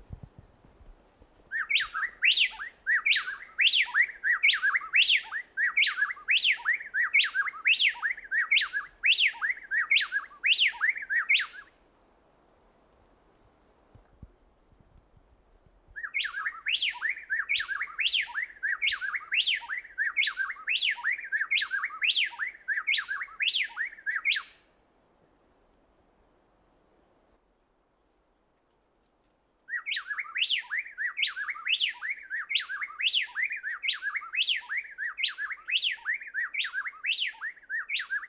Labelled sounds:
Plain-tailed Wren (Pheugopedius euophrys)
- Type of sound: duet